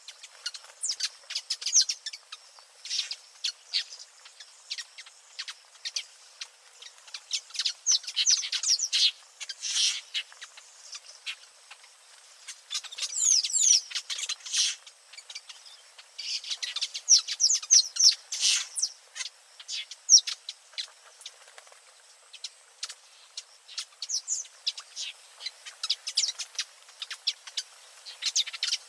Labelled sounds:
Black-headed Weaver (Ploceus melanocephalus)